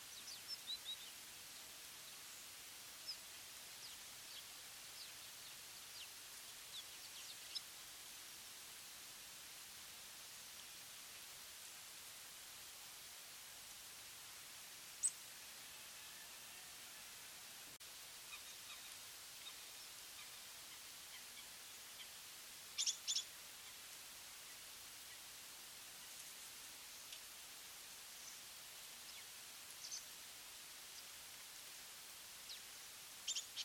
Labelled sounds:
Great Tit (Parus major)
- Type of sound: call